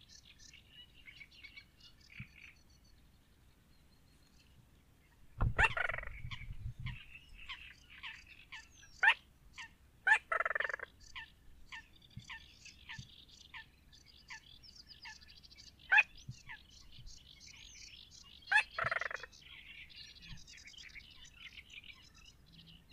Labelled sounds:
Little Crake (Zapornia parva)
- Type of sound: call